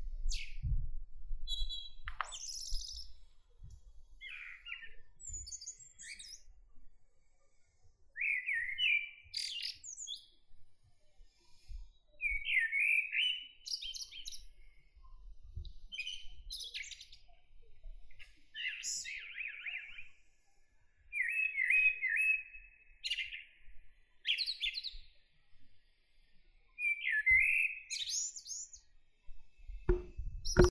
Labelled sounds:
Common Blackbird (Turdus merula)
- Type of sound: song